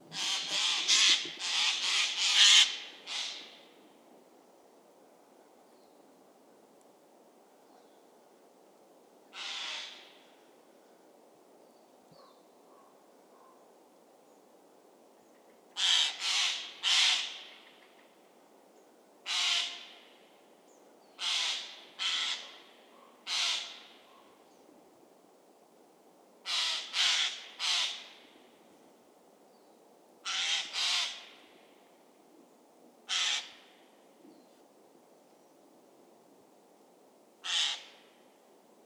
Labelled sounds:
Eurasian Jay (Garrulus glandarius)
- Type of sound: alarm call, call
- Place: Överrödå, Umeå, Västerbottens län, Sweden
- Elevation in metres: 280
- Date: 2017-08-23 09:00